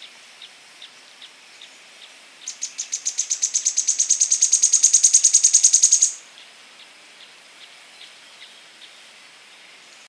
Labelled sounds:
Sharp-tailed Streamcreeper (Lochmias nematura)